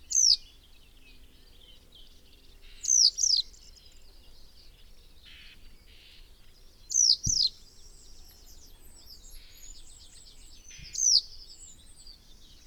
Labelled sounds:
Western Yellow Wagtail (Motacilla flava)
- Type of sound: call